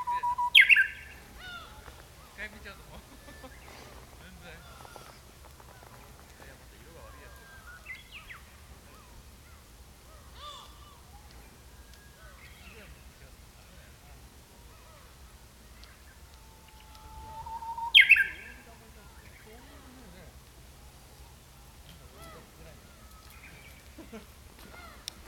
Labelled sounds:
Japanese Bush Warbler (Horornis diphone)
- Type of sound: song